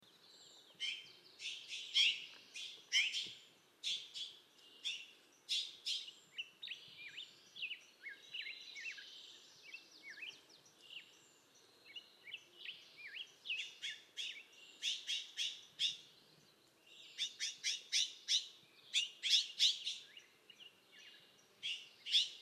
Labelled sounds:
Mexican Jay (Aphelocoma wollweberi)
- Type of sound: call
- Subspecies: arizonae
- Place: West Turkey Creek, Chiricahua Mtns, Cochise County, Arizona, United States
- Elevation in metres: 1900
- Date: 2020-07-01 07:55